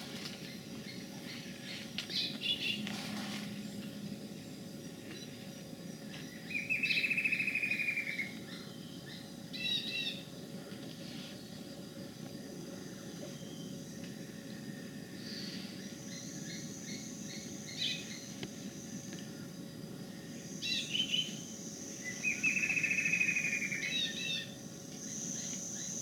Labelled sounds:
Ash-throated Antwren (Herpsilochmus parkeri)
- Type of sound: song
- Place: Mishquiyacu, San Martin, Peru
- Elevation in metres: 1200
- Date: 2016-11-14 09:30
- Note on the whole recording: Bird singing from high in the canopy